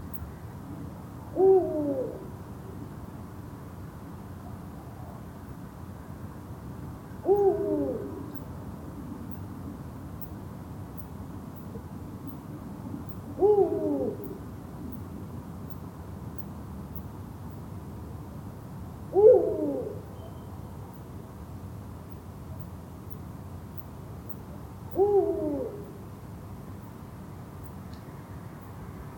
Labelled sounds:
Eurasian Eagle-Owl (Bubo bubo)
- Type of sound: song